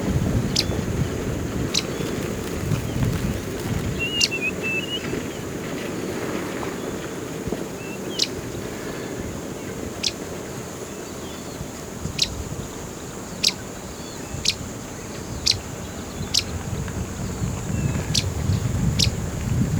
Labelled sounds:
African Pipit (Anthus cinnamomeus)
- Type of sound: call
- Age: adult
- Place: Hells Gate National Park (near Sulmac Village), Naivasha, Nakuru County, Kenya
- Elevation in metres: 1900
- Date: 2023-06-13 06:30